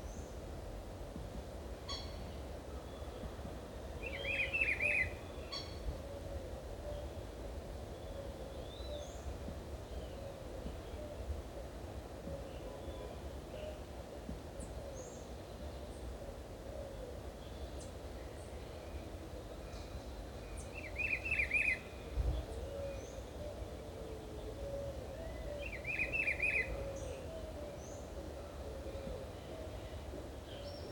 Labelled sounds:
Rufous-browed Peppershrike (Cyclarhis gujanensis)
- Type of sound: song